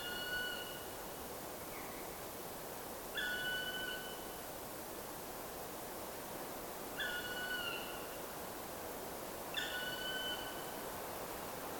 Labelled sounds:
Black Woodpecker (Dryocopus martius)